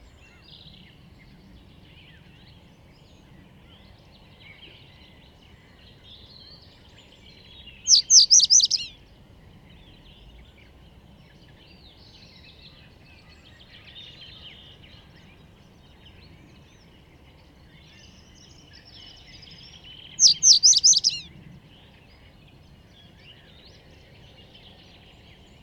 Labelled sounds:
Common Reed Bunting (Emberiza schoeniclus)
- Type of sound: song